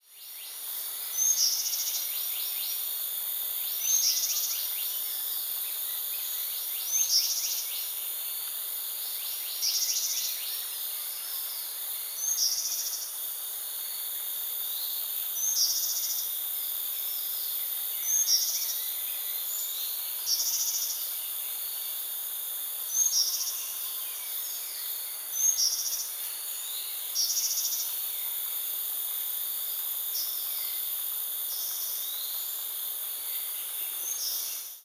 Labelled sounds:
Rufous-chested Flycatcher (Ficedula dumetoria)
- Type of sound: song
- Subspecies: muelleri
- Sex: male
- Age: adult
- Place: Taman Negara, Pahang, Malaysia
- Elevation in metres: 100
- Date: 2023-08-29 09:30